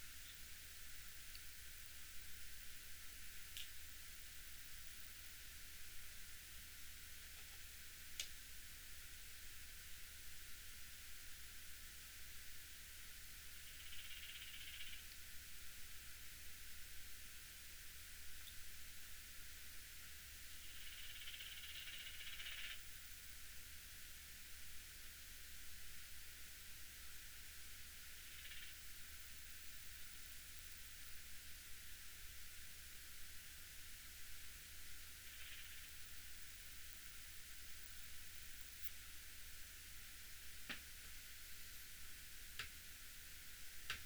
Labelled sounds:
Odontura glabricauda
- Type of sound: calling song